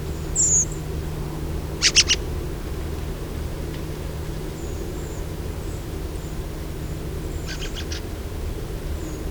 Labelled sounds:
Ring Ouzel (Turdus torquatus)
- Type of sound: nocturnal flight call
- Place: Blåvand Fuglestation, Denmark
- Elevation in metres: 10
- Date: 2019-10-21 23:01